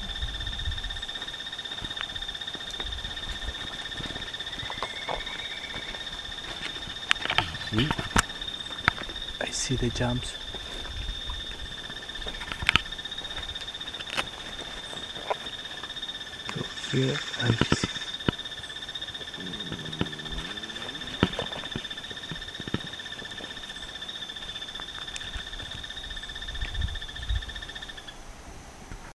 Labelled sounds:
Santa Marta Tapaculo (Scytalopus sanctaemartae)
- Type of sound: song